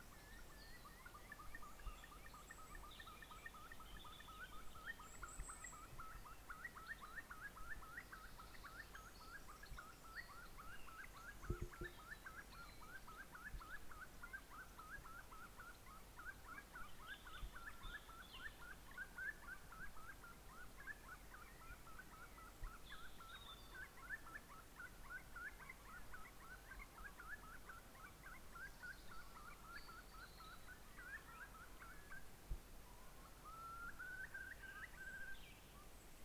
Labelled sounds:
Eurasian Curlew (Numenius arquata)